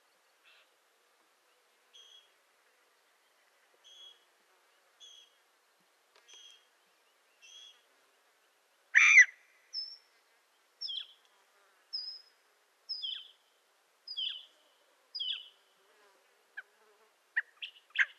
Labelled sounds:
Scaled Quail (Callipepla squamata)